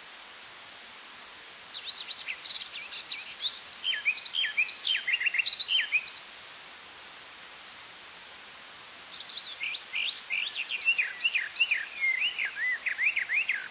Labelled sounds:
Garden Warbler (Sylvia borin)
- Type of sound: song